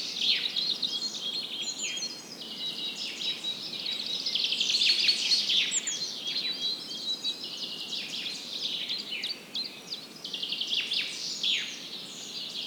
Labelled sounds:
Great Spotted Woodpecker (Dendrocopos major)
- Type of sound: drumming